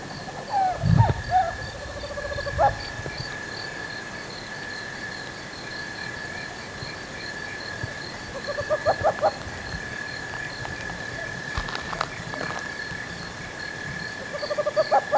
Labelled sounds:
Tropical Screech Owl (Megascops choliba)
- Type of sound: call, song
- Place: Susa road, Onzaga, Santander, Colombia
- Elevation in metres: 2000
- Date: 2020-10-09 21:56